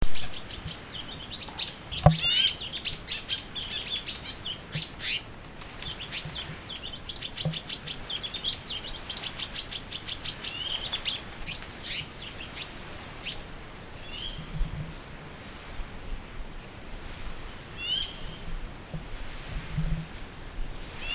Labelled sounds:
Black-naped Monarch (Hypothymis azurea)
- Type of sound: call
- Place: Pyingyi, Dawei, Tanintharyi Region, Myanmar
- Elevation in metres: 0
- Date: 2019-12-17 08:30